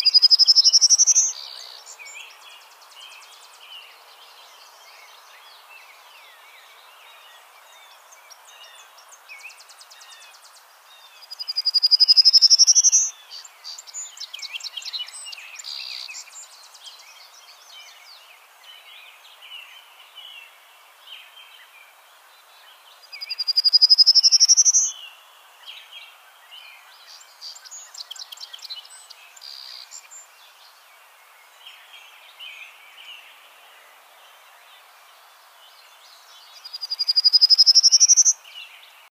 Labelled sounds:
Prairie Warbler (Setophaga discolor)
- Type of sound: song